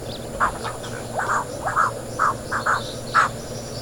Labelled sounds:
Bicolored Wren (Campylorhynchus griseus)
- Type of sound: duet, song
- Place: Apure, Hato el Cedral, Venezuela
- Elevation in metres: 80
- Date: 1992-10-31